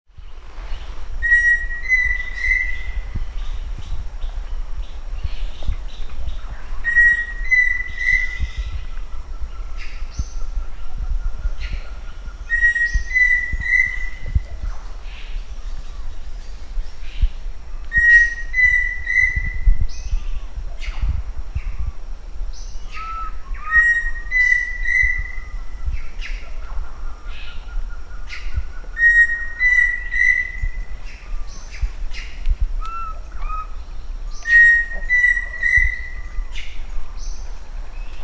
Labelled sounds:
Pheasant Cuckoo (Dromococcyx phasianellus)
- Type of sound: Song
- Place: Colombia P.N. Mana Dulce, Cundinamarca, Colombia
- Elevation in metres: 380
- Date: 2010-02-07 8:15